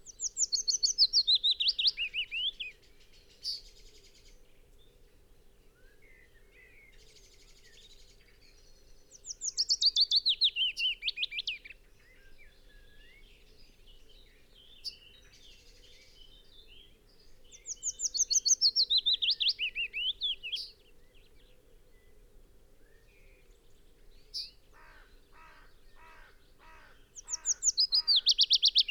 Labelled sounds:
Willow Warbler (Phylloscopus trochilus)
- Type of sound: song